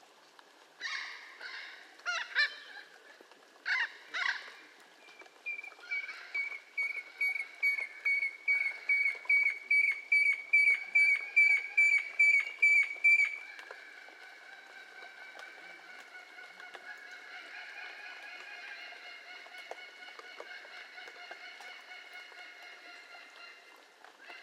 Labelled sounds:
Thick-billed Parrot (Rhynchopsitta pachyrhyncha)
- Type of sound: call